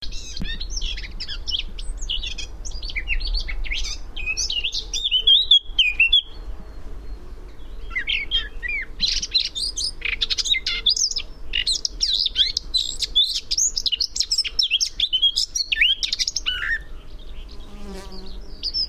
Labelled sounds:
Eurasian Blackcap (Sylvia atricapilla)
- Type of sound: mimicry/imitation, song
- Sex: male
- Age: adult
- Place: Bazoncourt, Moselle, Grand Est, France
- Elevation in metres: 220
- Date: 2020-04-12 10:30